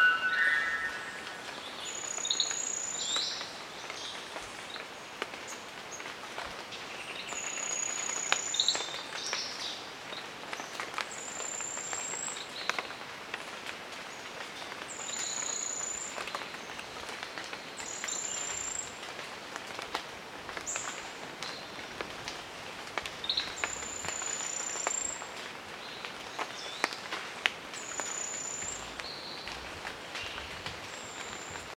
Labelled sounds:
Golden-crowned Spadebill (Platyrinchus coronatus)
- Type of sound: song